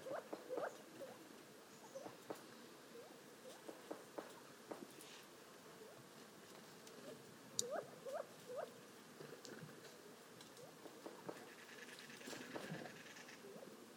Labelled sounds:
Gambel's Quail (Callipepla gambelii)
- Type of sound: call